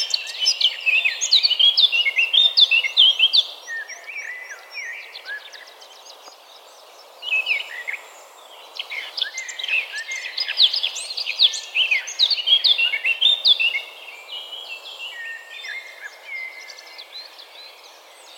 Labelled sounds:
Eurasian Blackcap (Sylvia atricapilla)
- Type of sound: song